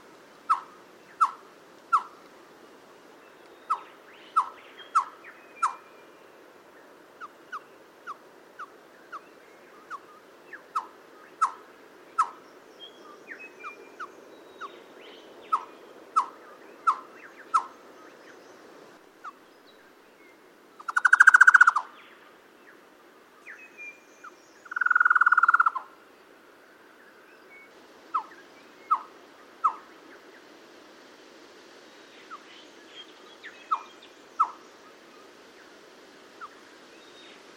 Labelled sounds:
Yellow-throated Honeyeater (Nesoptilotis flavicollis)